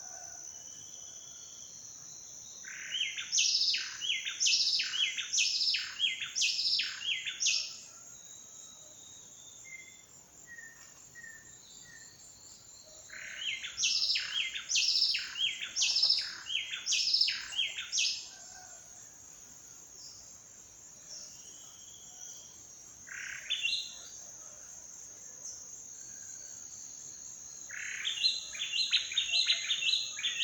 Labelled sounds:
Bay Wren (Cantorchilus nigricapillus)
- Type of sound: song